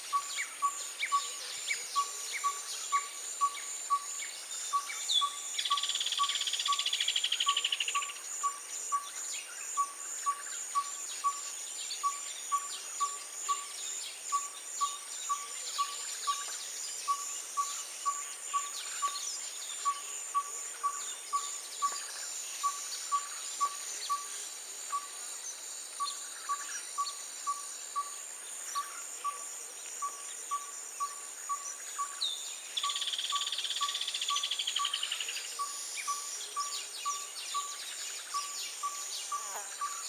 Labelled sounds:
Yellow-rumped Tinkerbird (Pogoniulus bilineatus)
- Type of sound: call